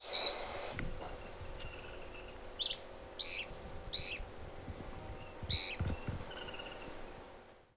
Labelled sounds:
La Sagra's Flycatcher (Myiarchus sagrae)
- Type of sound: call
- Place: South Abaco, Bahamas
- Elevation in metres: 10
- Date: 2010-04-04 10:00
- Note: two call types